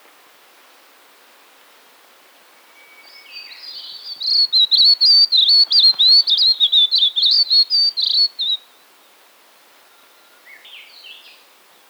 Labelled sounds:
Turquoise Flycatcher (Eumyias panayensis)
- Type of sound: song
- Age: adult
- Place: Luzon; Mt. Polis, Philippines
- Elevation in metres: 1900
- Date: 1985-03-03 07:30
- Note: One in top of pine